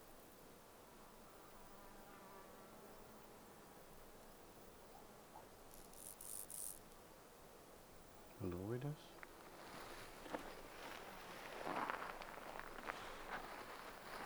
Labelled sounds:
Nymph-like Grasshopper (Chorthippus pulloides)
- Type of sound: calling song